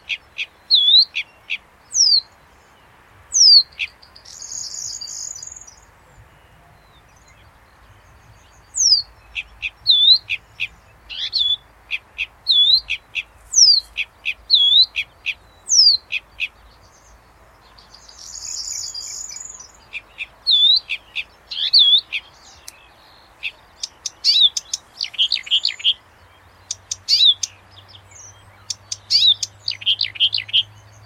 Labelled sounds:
Blyth's Reed Warbler (Acrocephalus dumetorum)
- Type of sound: song